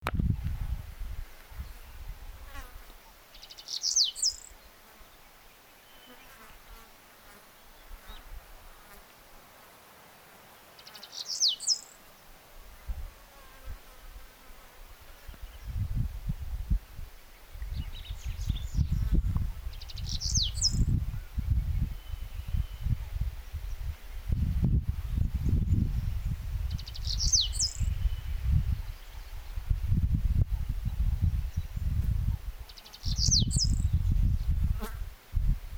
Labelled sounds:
Cinnamon-breasted Bunting (Emberiza tahapisi)
- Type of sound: call
- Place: Traacha, Smithfield, Free State, South Africa
- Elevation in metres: 1300
- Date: 2018-03-22 11:30